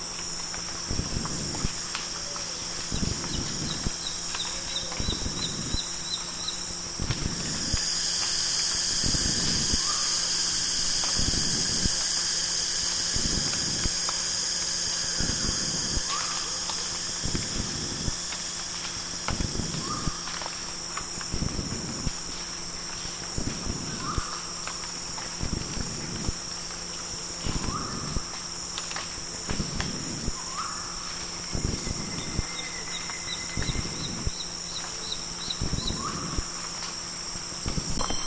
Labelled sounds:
Bat Hawk (Macheiramphus alcinus)
- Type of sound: call